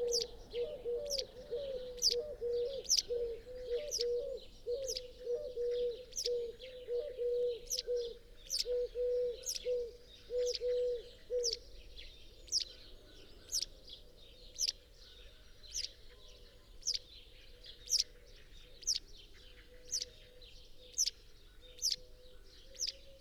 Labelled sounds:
White Wagtail (Motacilla alba)
- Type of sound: call